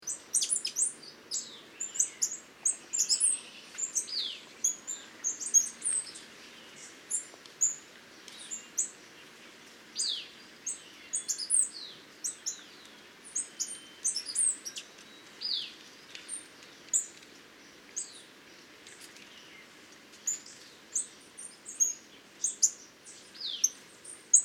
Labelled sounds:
Sooty-capped Bush Tanager (Chlorospingus pileatus)
- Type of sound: call
- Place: Sendero los Quetzales (Cerro Punta side), Panama
- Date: 2015-03-02 10:00